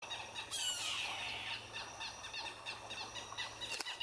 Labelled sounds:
Yellow-headed Caracara (Milvago chimachima)
- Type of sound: call
- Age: adult
- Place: Acacías, Acacías, Meta, Colombia
- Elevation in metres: 550
- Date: 2019-11-13 08:30
- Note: One individual was seen on a branch of Bambusa vulgaris around an artificial swamp in a agroturistic farm. After emitting its call the individual flew up to the top of a Ceiba tree